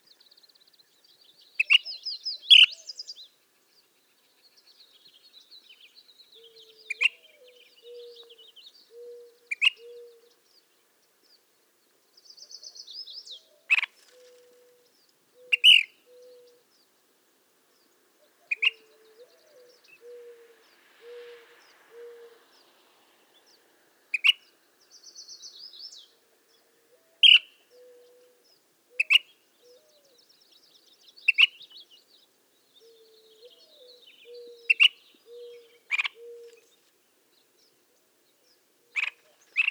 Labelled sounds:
Ash-throated Flycatcher (Myiarchus cinerascens)
- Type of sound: call